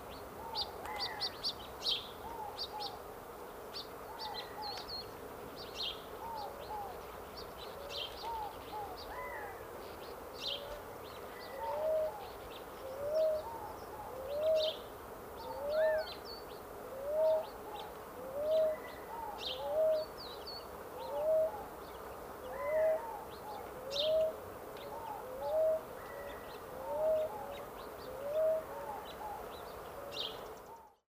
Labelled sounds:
Common Ground Dove (Columbina passerina)
- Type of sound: song